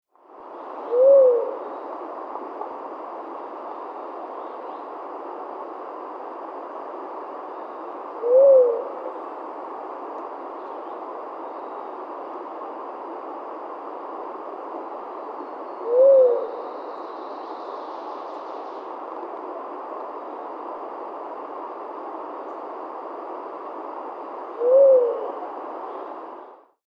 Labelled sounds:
Tolima Dove (Leptotila conoveri)